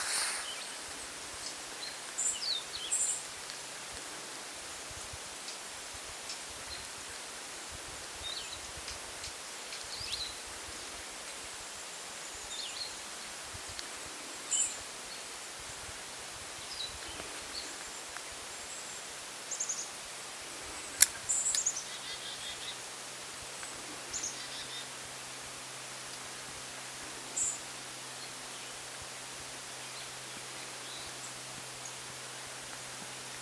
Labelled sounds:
Blue-headed Vireo (Vireo solitarius)
- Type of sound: song
- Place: Forneys Creek (near Bryson City), Swain County, North Carolina, United States
- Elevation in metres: 1800
- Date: 2015-09-19 07:30